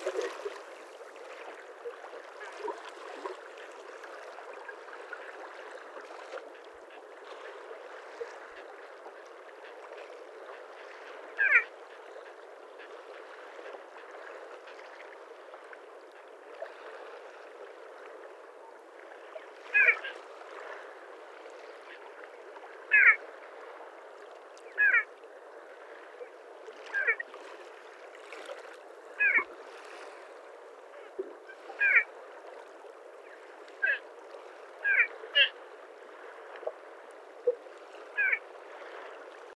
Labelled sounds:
Titicaca Grebe (Rollandia microptera)
- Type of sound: call